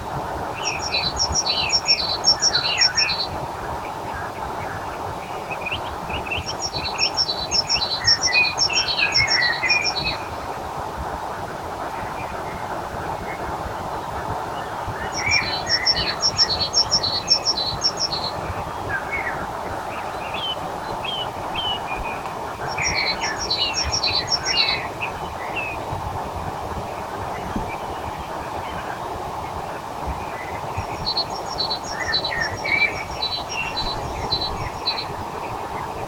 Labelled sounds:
Great Tit (Parus major)
- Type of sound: song